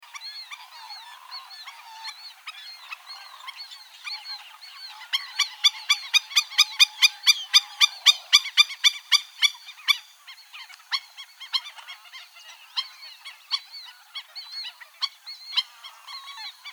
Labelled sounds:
Black-necked Stilt (Himantopus mexicanus)
- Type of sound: call
- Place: Anahuac, Chambers County, Texas, United States
- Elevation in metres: 0
- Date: 2018-05-21 09:29
- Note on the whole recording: 750 Hz high pass filter and volume maximized